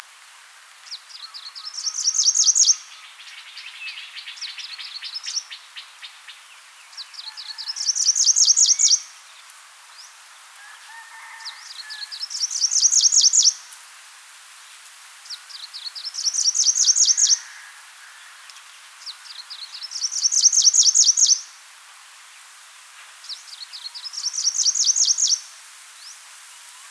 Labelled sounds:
Grey-breasted Prinia (Prinia hodgsonii)
- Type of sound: song
- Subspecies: erro
- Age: adult
- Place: Nong Sarai, Pak Chong District, Nakhon Ratchasima, Thailand
- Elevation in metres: 440
- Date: 2024-01-03 09:20